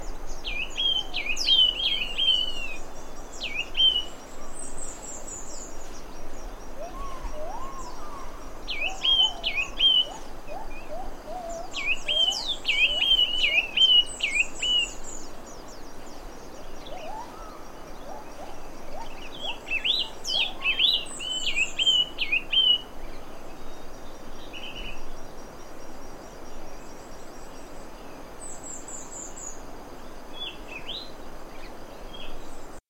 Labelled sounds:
Sumatran Babbler (Pellorneum buettikoferi)
- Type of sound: song
- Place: Balik Bukit, Lampung Barat, Lampung, Indonesia
- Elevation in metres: 950
- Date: 2013-02-04 06:00